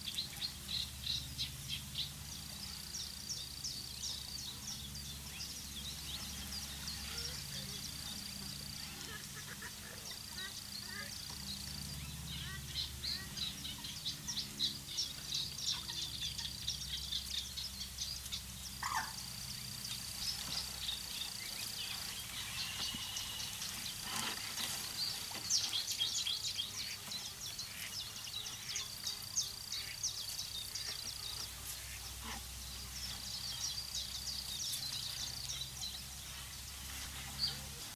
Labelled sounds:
African Reed Warbler (Acrocephalus baeticatus)
- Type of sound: song